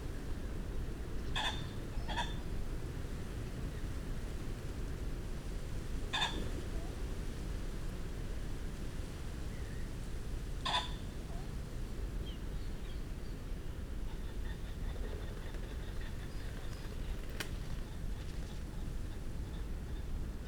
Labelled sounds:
Common Pheasant (Phasianus colchicus)
- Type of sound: call